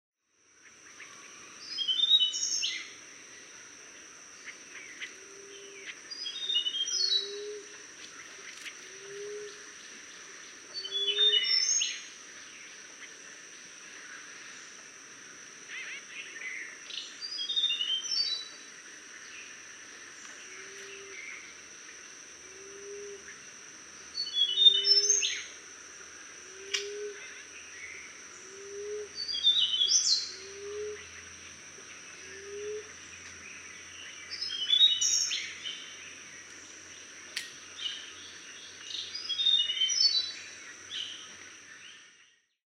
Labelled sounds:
Tickell's Blue Flycatcher (Cyornis tickelliae)
- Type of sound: song
- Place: Kitulgala village area, Sri Lanka
- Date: 2016-03-21 6:30